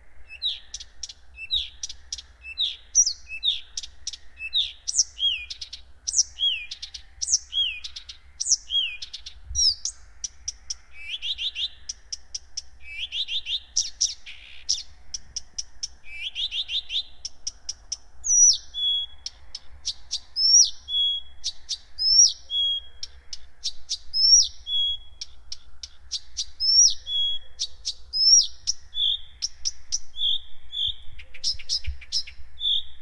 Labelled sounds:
Blyth's Reed Warbler (Acrocephalus dumetorum)